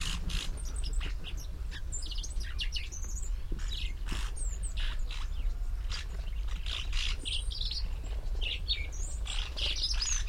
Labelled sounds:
Lark Sparrow (Chondestes grammacus)
- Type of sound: song
- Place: Los gonzales, San Miguel Allende mexico, Mexico
- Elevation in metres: 2000
- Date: 2015-11-07 08:30